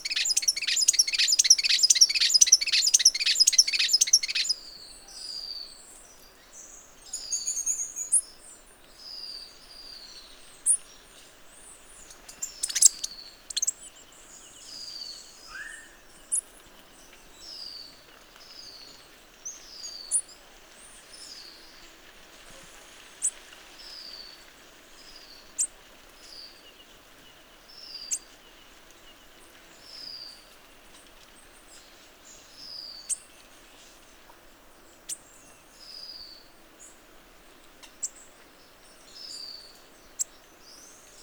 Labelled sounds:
Scarlet-bellied Mountain Tanager (Anisognathus igniventris)